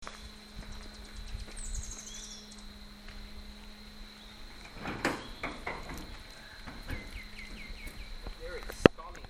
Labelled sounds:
White-winged Becard (Pachyramphus polychopterus)
- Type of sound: song
- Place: Green HIlls Butterfly Farm, Cayo, Belize
- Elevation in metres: 240
- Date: 2016-05-14 12:00